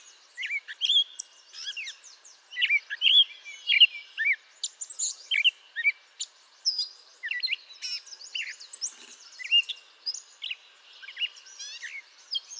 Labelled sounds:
Grey Catbird (Dumetella carolinensis)
- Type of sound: song